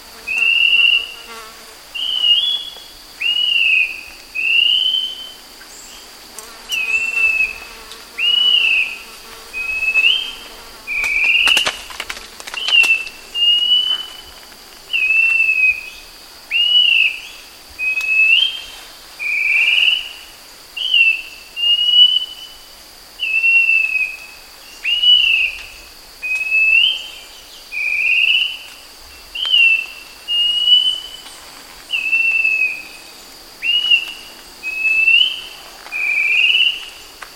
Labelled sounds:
Great Shortwing (Heinrichia calligyna)
- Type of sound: song